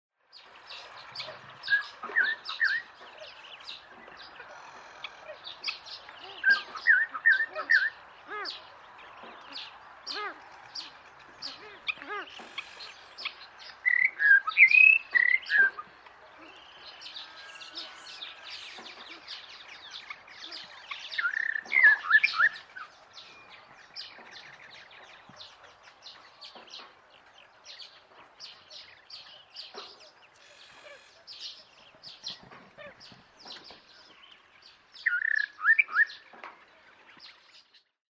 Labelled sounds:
Lesser Swamp Warbler (Acrocephalus gracilirostris)
- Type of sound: song
- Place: Wakkerstroom area, Kwazulu-Natal, South Africa
- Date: 2014-11-06 11:00